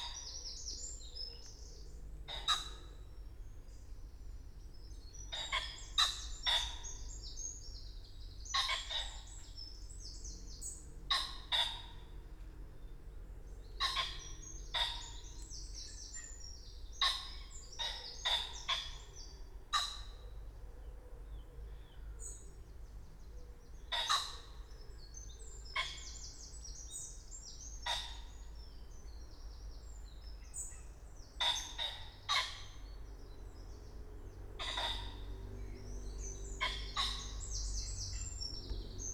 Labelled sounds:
Common Pheasant (Phasianus colchicus)
- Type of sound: call